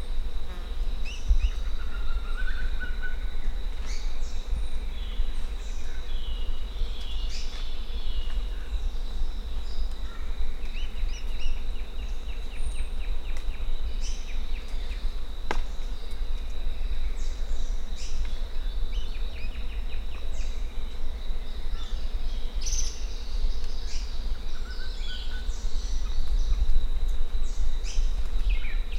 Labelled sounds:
Ochre-breasted Foliage-gleaner (Anabacerthia lichtensteini)
- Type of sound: song